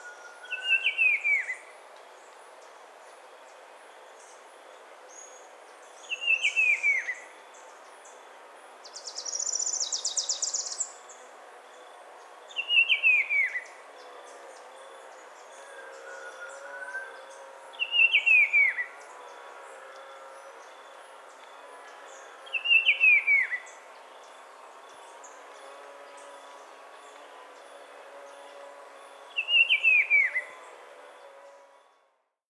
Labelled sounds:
Black-billed Peppershrike (Cyclarhis nigrirostris)
- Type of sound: song
- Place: El Palmar - arriba del Silencio, Corregimiento de Juntas, Ibagué, Tolima, Colombia
- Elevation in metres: 2600
- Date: 2020-07-27 10:00